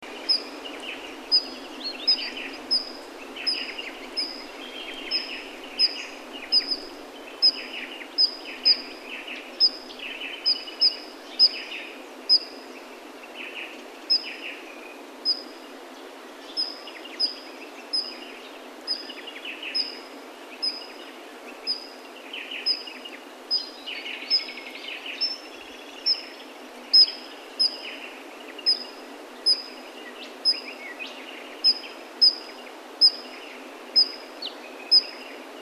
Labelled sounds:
Rufous Treecreeper (Climacteris rufus)
- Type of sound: call
- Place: Dryandra Woodland, WA, Australia
- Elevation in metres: 350
- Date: 2009-10-21